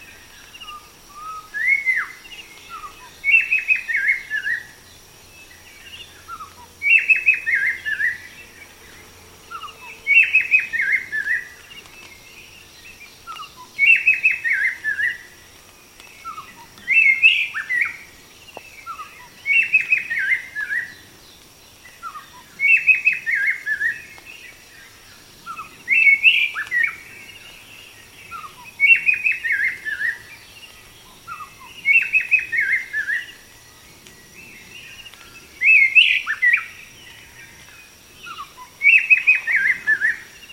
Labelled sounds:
Red-capped Robin-Chat (Cossypha natalensis)
- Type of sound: song
- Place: Makhado, Far North, Limpopo, South Africa
- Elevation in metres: 800
- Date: 2015-12-14 10:00
- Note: Bird heard calling in a forest in the Soutpansberg in the early morning in summer